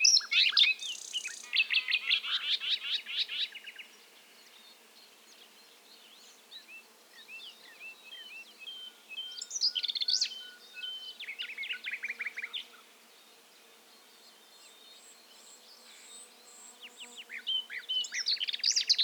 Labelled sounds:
Common Nightingale (Luscinia megarhynchos)
- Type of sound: song